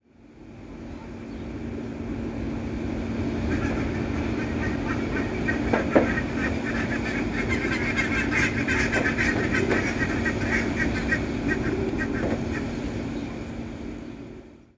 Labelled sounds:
Barnacle Goose (Branta leucopsis)
- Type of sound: alarm call, call
- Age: adult
- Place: Ryde Canoe Lake (Ryde), Isle of Wight, England, United Kingdom
- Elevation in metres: 0
- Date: 2022-05-11 14:00